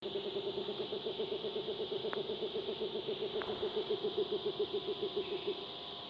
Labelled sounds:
Usambara Eagle-Owl (Bubo vosseleri)
- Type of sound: call
- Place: Amani Mountain Reserve, Tanga, Tanzania
- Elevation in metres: 900
- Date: 2018-10-30 21:30
- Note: Slightly modified (low-pass filter, 1.5kHz, and roll-off dB per octate, 12dB). I could see the bird, but heard it from my room and went out to record it, the bird was calling from a forest canopy close the Amani Nature Reserve HQ